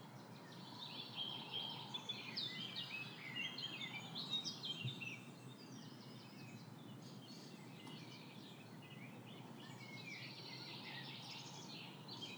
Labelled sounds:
Eurasian Blackcap (Sylvia atricapilla)